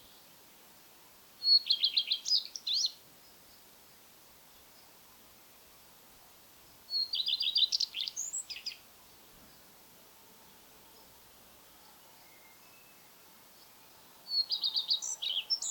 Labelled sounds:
Common Redstart (Phoenicurus phoenicurus)
- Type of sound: song